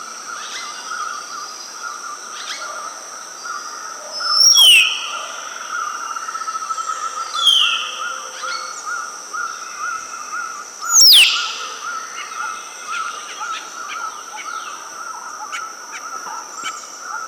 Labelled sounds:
Southern Hill Myna (Gracula indica)
- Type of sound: call
- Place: Udawattakele, Kandy, Sri Lanka
- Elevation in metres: 600
- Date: 2007-03-16 06:30
- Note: Two birds flying out of tree, right after calling